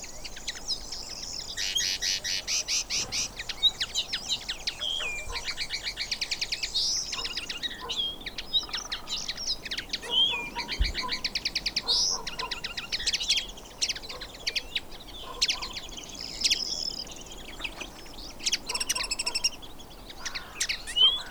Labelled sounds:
Common Linnet (Linaria cannabina)